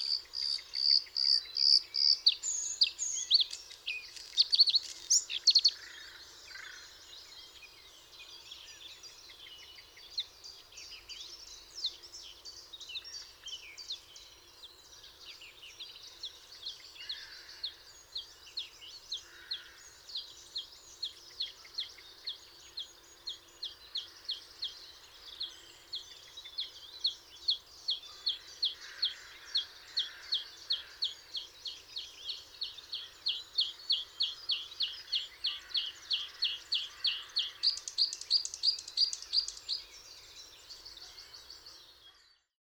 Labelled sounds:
Bluethroat (Luscinia svecica)
- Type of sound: song